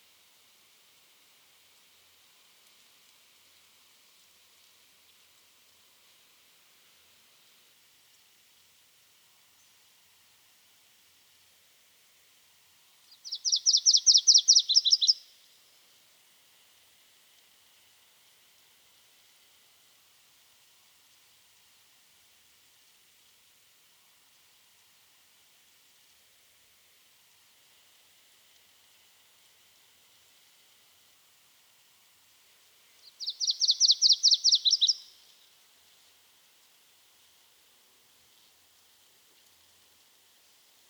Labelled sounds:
Virginia's Warbler (Leiothlypis virginiae)
- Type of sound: song